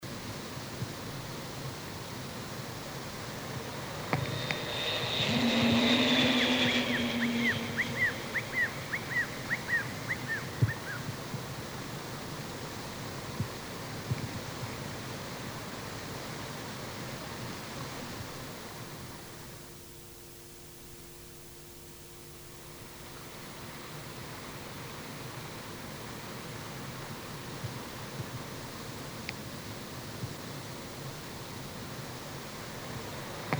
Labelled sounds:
Jameson's Snipe (Gallinago jamesoni)
- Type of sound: song
- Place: Huánuco: Bosque Unchog, Peru
- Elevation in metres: 3500
- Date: 1983-11-11